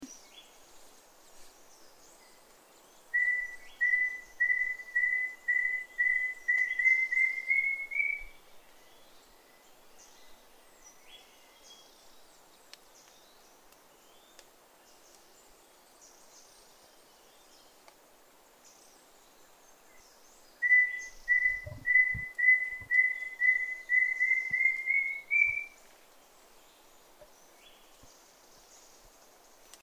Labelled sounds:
Chestnut-naped Antpitta (Grallaria nuchalis)
- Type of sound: song
- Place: Ibagué, Tolima, Colombia
- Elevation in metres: 2900
- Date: 2017-12-27 08:30